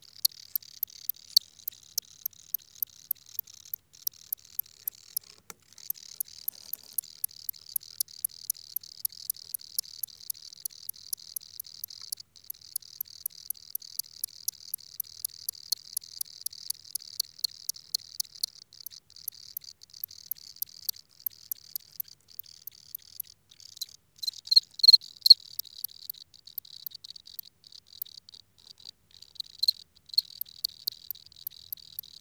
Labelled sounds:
Field Cricket (Gryllus campestris)
- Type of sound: courtship song